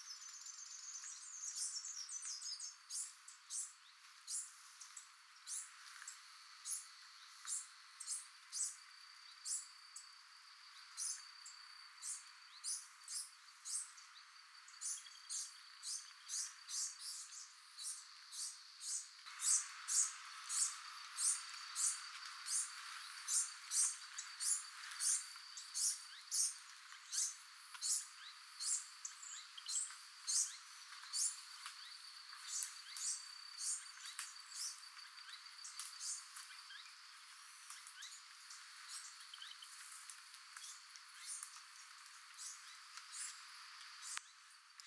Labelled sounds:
Three-striped Warbler (Basileuterus tristriatus)
- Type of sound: call